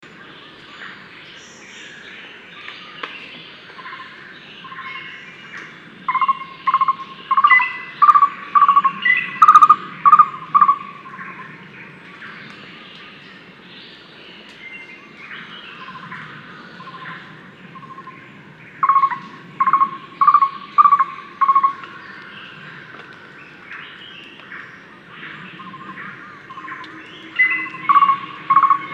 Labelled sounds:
Green-eared Barbet (Psilopogon faiostrictus)
- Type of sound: song
- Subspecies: faiostrictus
- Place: Cát Tiên National Park, Tân Phú, Dong Nai, Vietnam
- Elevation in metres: 140
- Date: 2017-02-04 07:49